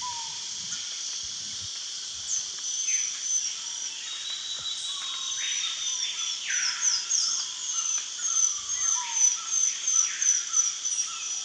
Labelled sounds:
White-eyed Stipplethroat (Epinecrophylla leucophthalma)